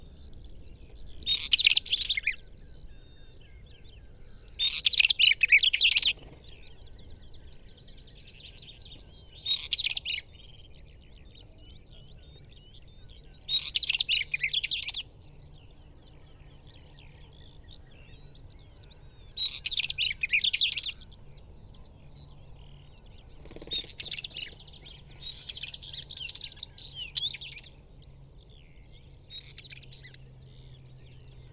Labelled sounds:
Northern Wheatear (Oenanthe oenanthe)
- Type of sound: song
- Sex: male
- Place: Häcklebergsviken, Trögden, Uppsala län, Sweden
- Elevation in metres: 0
- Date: 2023-05-11 07:10
- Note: SNR 53dB(ISO/ITU) Obs på Artportalen